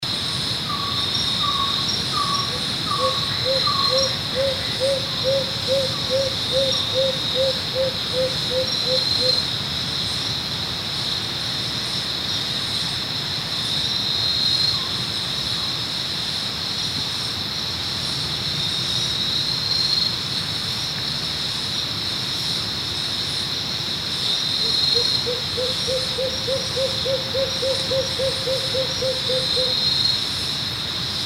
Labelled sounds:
Yellow-bibbed Fruit Dove (Ptilinopus solomonensis)
- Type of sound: song
- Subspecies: solomonensis
- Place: Baranaigasi Ridge, Makira, Solomon Islands
- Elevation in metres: 900
- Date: 2006-12-04 05:15
- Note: Not seen. Tape ref. B 28-32